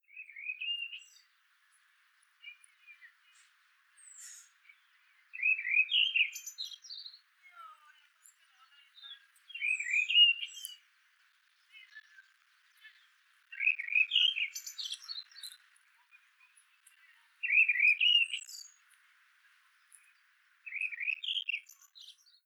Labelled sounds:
Olive Thrush (Turdus olivaceus)
- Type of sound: call
- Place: Makhado (near Louis Trichardt), Far North, Limpopo, South Africa
- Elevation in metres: 1000
- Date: 2019-10-11 06:30